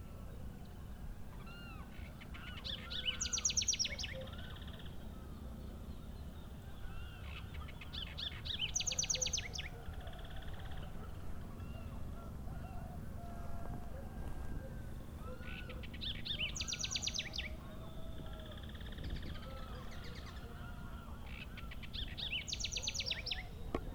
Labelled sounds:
House Wren (Troglodytes aedon)
- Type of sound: song